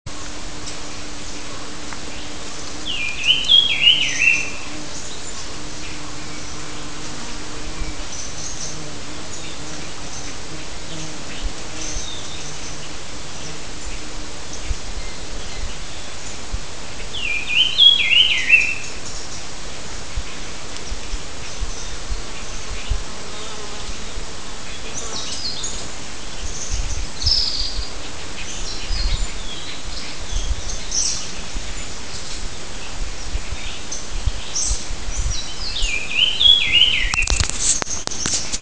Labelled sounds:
Brown-cheeked Fulvetta (Alcippe poioicephala)
- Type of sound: call
- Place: Munnar, Kerala, India
- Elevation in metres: 1500
- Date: 2012-12-09 13:00